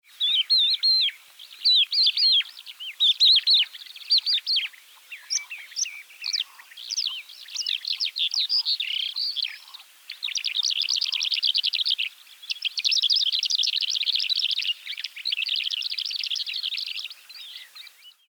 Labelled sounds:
Thekla's Lark (Galerida theklae)
- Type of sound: song
- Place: Campo de Belchite (near Belchite), Zaragoza, Aragón, Spain
- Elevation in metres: 260
- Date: 2017-04-29 09:00